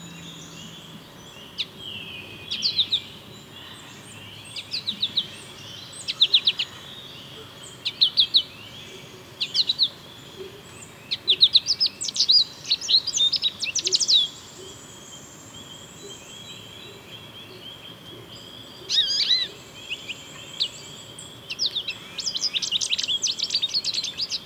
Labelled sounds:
American Goldfinch (Spinus tristis)
- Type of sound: song
- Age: adult
- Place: Brookline, Hillsborough County, New Hampshire, United States
- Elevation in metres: 70
- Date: 2021-03-25 13:30